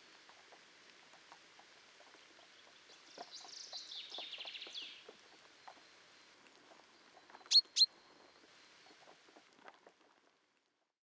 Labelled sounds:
Common Chaffinch (Fringilla coelebs)